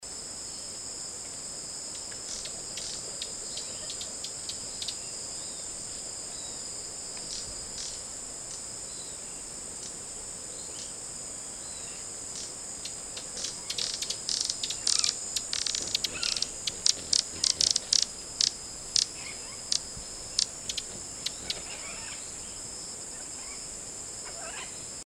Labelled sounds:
Black-throated Mango (Anthracothorax nigricollis)
- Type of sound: call
- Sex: male
- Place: Caño Lagunilla - Morelia, Caquetá, Colombia
- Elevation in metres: 240
- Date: 2021-12-12 16:00